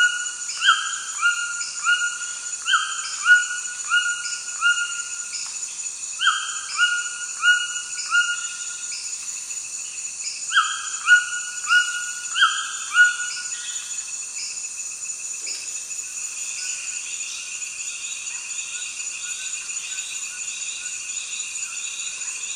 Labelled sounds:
White-throated Toucan (Ramphastos tucanus)
- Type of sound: call